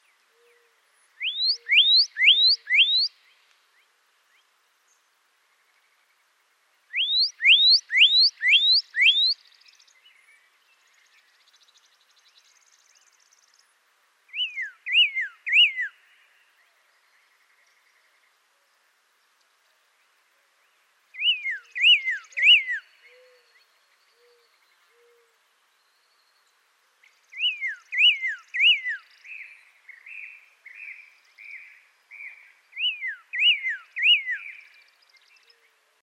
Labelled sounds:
Pyrrhuloxia (Cardinalis sinuatus)
- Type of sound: song